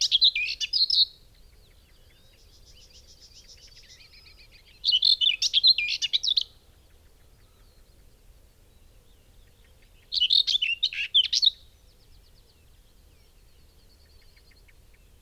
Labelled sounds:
Common Whitethroat (Curruca communis)